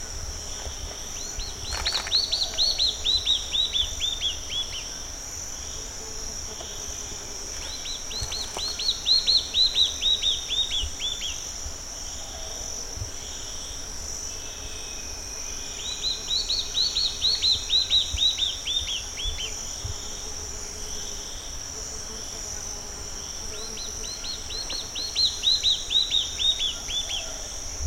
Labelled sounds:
Spot-backed Antbird (Hylophylax naevius)
- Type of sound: song
- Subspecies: naevius
- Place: Novo Airão, Amazonas, Brazil
- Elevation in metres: 70
- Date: 2017-11-06 14:00